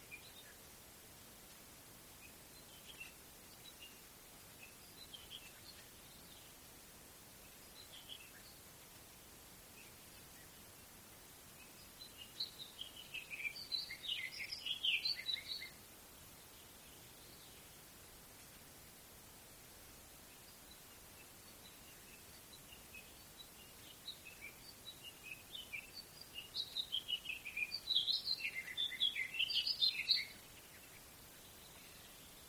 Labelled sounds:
White-browed Shortwing (Brachypteryx montana)
- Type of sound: song
- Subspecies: saturata
- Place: Mount Kerinci, West Sumatra, Sumatra, Indonesia
- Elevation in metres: 2100
- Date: 2015-02-25 15:30